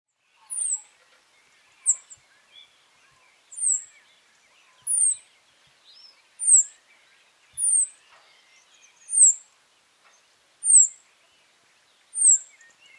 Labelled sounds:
Cirl Bunting (Emberiza cirlus)
- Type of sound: alarm call, call
- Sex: male
- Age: adult
- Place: Acquapendente, Province of Viterbo, Lazio, Italy
- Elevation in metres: 400
- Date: 2024-02-19 17:00